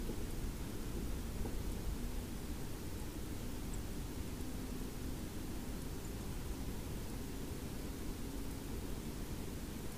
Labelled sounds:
Song Thrush (Turdus philomelos)
- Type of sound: nocturnal flight call
- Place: Roosendaal, Roosendaal, Noord-Brabant, Netherlands
- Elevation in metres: 10
- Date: 2020-10-02 07:23
- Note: Vogeltrek. Opname is niet aangepast